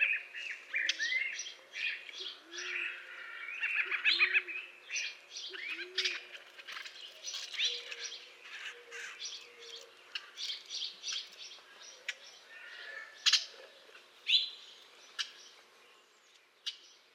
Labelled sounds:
Hooded Oriole (Icterus cucullatus)
- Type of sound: song